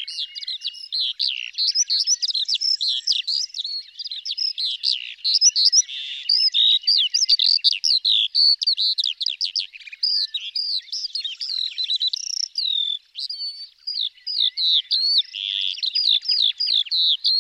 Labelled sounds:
Eurasian Skylark (Alauda arvensis)
- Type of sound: song